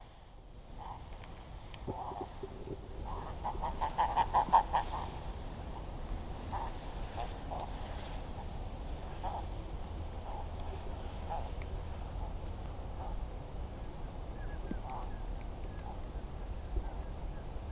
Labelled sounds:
Common Eider (Somateria mollissima)
- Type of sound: nocturnal flight call
- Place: Lessebo Municipality, Kronoberg County, Sweden
- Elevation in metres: 140
- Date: 2024-04-06 22:30